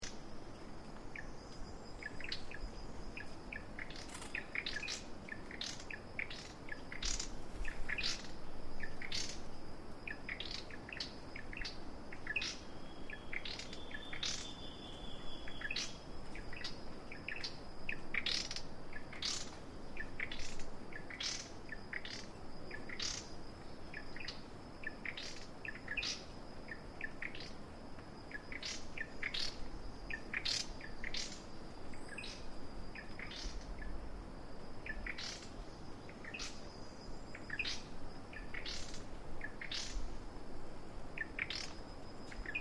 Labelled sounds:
Grey-breasted Wood Wren (Henicorhina leucophrys)
- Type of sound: call
- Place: Mindo, Pichincha, Ecuador
- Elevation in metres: 1200
- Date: 2011-04-19 08:24
- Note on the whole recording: extended cut of repetitious bell/rattle calls. Calling from the other side of a berm by the road in forest, occasionally going in/out